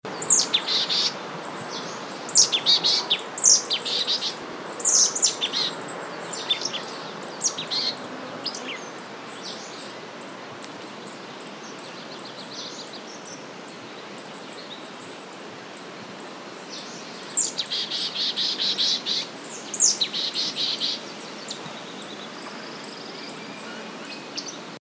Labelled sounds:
Marsh Tit (Poecile palustris)
- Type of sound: call
- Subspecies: brevirostris
- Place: Maoershan (nr Forest Research Station), Heilongjiang Province, China
- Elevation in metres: 360
- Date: 2012-07-12 09:20
- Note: In a small "wood" in an old pond and adjacent taller trees. Same bird(s) as on XC114532